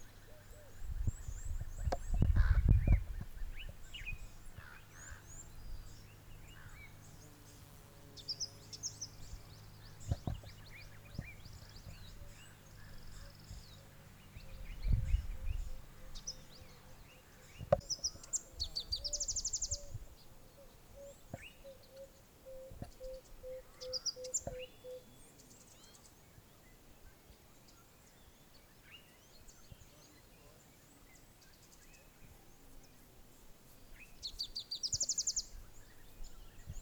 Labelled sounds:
Variable Sunbird (Cinnyris venustus)